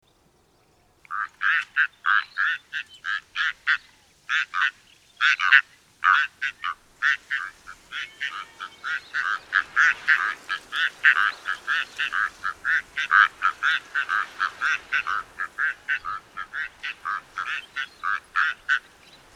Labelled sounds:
Karoo Korhaan (Eupodotis vigorsii)
- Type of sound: call
- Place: Barrydale, Western Cape, South Africa
- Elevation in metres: 150
- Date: 2015-09-15 17:00
- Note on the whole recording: calls from a pair of birds on the ground in an open, grassy pasture with a few bushes around the margins